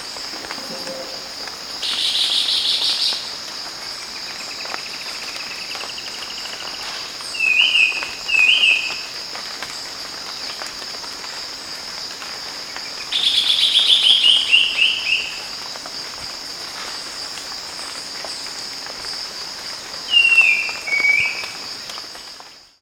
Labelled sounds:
Lawrence's Thrush (Turdus lawrencii)
- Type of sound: song